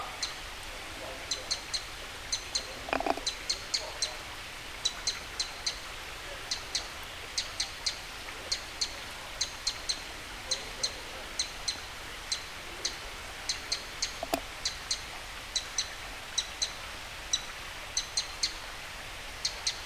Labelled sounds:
Pacific Wren (Troglodytes pacificus)
- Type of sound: call
- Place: Big Santa Anita Canyon, San Gabriel Mountains, Los Angeles County, California, United States
- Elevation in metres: 600
- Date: 2013-11-17 08:11
- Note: Seen in thick, low, brush in the vicinity of a stream with slow-moving water. Photographed extensively. Equipment: Olympus LS-10S equipped with a Sennheiser MKE-400 short shotgun microphone. File modifications: cropped slightly at the beginning